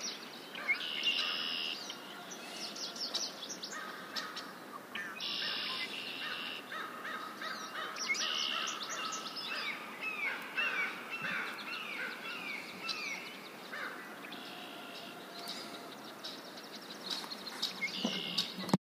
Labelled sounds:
Red-shouldered Hawk (Buteo lineatus)
- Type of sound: call